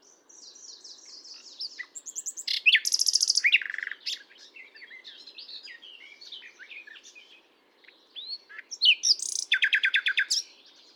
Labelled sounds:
Common Nightingale (Luscinia megarhynchos)
- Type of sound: song